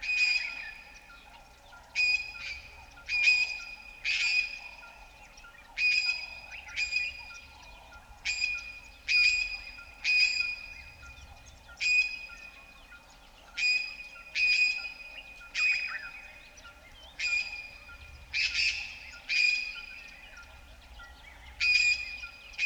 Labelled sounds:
Brown-necked Parrot (Poicephalus fuscicollis)
- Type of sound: call